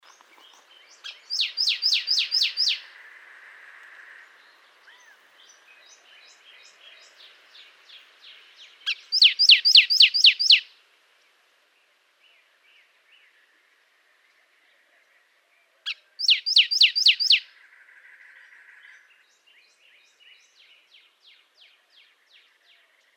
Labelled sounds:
Canyon Towhee (Melozone fusca)
- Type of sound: song
- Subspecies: mesoleuca
- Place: Portal, Arizona, United States
- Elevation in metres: 1400
- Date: 2015-05-14 05:28
- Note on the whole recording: singing first from 3m mesquite then from 6m cypress; same individual (2nd recording) as recorded earlier, which is different from any recorded earlier this year; several song type changes, e.g. at 3:07 and 7:00